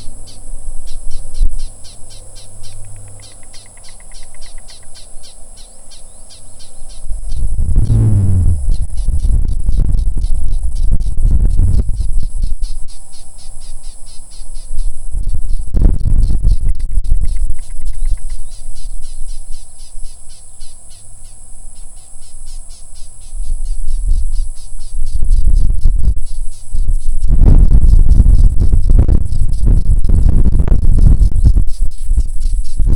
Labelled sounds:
Bell's Vireo (Vireo bellii)
- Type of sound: call